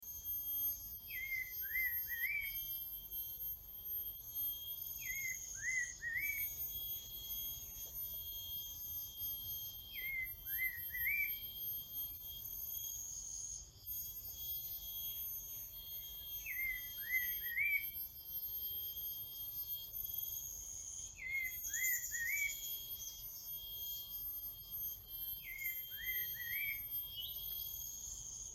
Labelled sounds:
Abbott's Babbler (Malacocincla abbotti)
- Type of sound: song
- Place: Taman Negara National Park, Malaysia
- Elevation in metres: 110
- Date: 2018-08-03 08:28